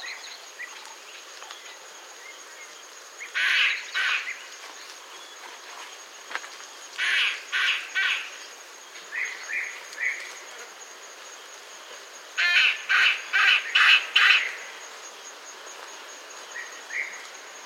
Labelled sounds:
Broad-billed Roller (Eurystomus glaucurus)